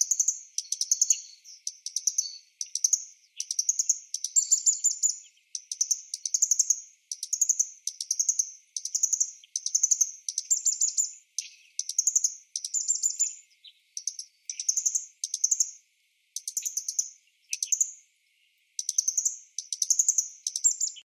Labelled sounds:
Fire-breasted Flowerpecker (Dicaeum ignipectus)
- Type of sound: song